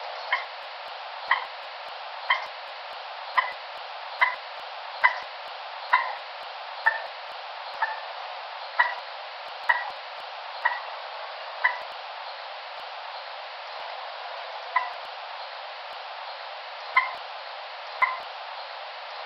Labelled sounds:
Common Moorhen (Gallinula chloropus)
- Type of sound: call
- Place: Uzein, Pyrénées-Atlantiques, Aquitaine, France
- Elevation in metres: 170
- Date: 2013-11-27 17:00